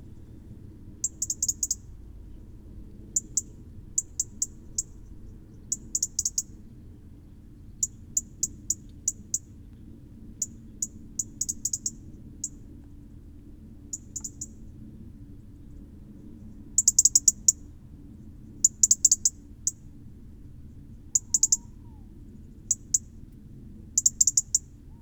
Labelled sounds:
European Robin (Erithacus rubecula)
- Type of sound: call